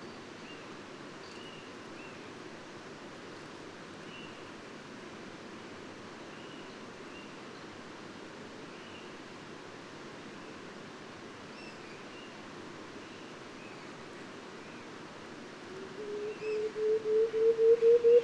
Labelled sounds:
Chestnut-throated Huet-huet (Pteroptochos castaneus)
- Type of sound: song